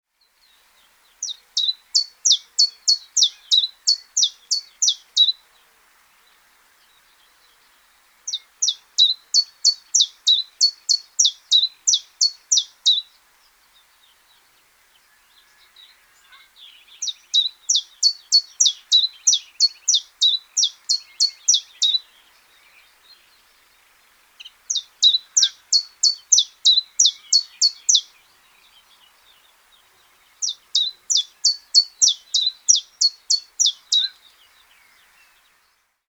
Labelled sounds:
Common Chiffchaff (Phylloscopus collybita)
- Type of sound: song
- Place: De Blankaart, Diksmuide, West-Vlaanderen, Belgium
- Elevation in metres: 0
- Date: 2019-04-29